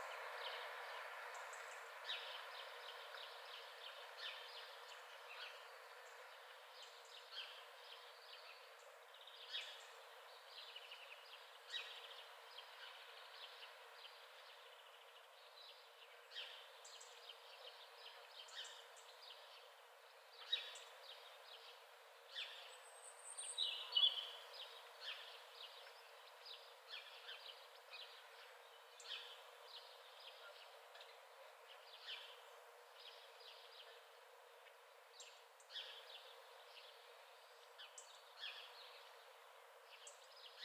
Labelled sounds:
House Sparrow (Passer domesticus)
- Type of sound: call